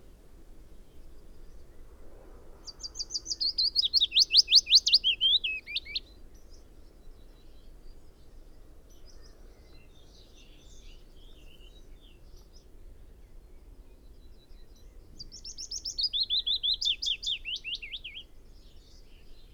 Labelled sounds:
Willow Warbler (Phylloscopus trochilus)
- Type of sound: song
- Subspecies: trochilus
- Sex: male
- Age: adult
- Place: Ryedale District (near West Lutton), North Yorkshire, England, United Kingdom
- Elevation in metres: 90
- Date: 2022-05-18 07:58